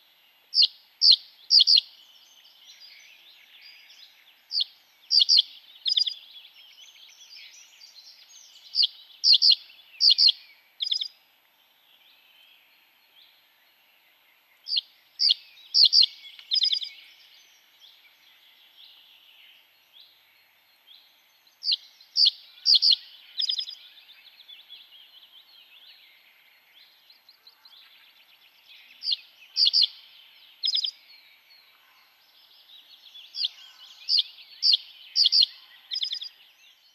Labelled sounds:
Common Reed Bunting (Emberiza schoeniclus)
- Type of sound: song